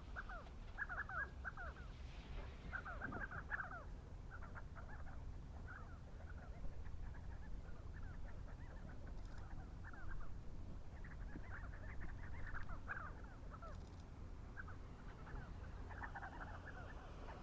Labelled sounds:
Spotted Sandgrouse (Pterocles senegallus)
- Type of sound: call